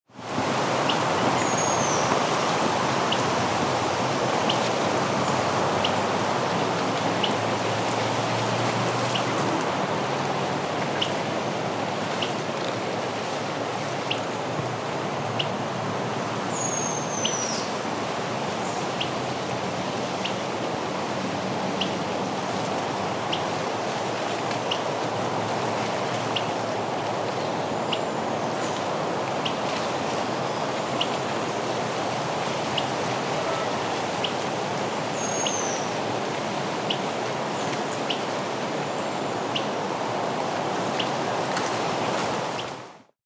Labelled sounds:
Pine Flycatcher (Empidonax affinis)
- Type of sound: call
- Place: San Jose del Pacifico, Oaxaca, Mexico
- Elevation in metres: 2600
- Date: 2018-12-16 12:00
- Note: Probably response to playback from Andrew Spencer recordings, a bird perched about 10m up in Alnus amid pine-oak forest. Simultaneously recorded by Tom Johnson